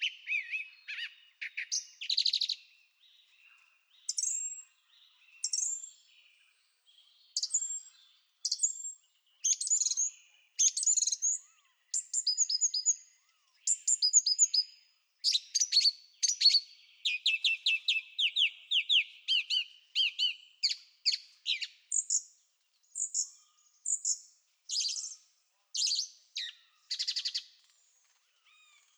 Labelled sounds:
Song Thrush (Turdus philomelos)
- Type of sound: song